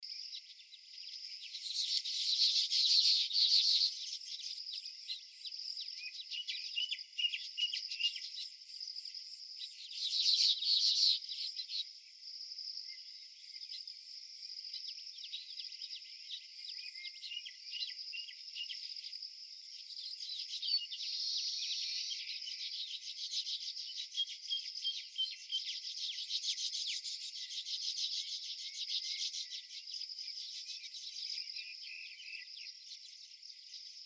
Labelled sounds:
Baya Weaver (Ploceus philippinus)
- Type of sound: call
- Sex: male
- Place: Gandhigram University, India
- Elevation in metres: 320
- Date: 2014-11-02 07:30
- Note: Was the recording modified significantly? No Habitat: Scrub Jungle. Behavior: Calls mage by Males who were busy in constructing nest. Plumage: All males in breeding plumage